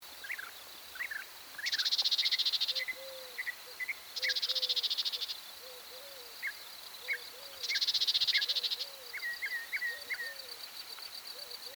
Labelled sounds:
Black-tailed Gnatcatcher (Polioptila melanura)
- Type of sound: song
- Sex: male
- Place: Warm Springs Natural Area, Clark County, Nevada, United States
- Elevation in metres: 550
- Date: 2018-04-15 10:30
- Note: About 30ft away in a honey mesquite